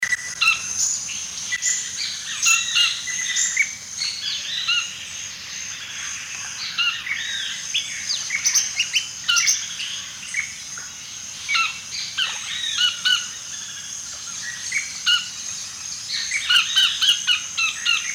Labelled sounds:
Red-and-white Spinetail (Certhiaxis mustelinus)
- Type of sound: call
- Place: Ilha Marchantaria, south of Manaus, Brazil
- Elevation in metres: 10
- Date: 2001-07-08 07:43
- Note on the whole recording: Downstream end of island - flooded vegetation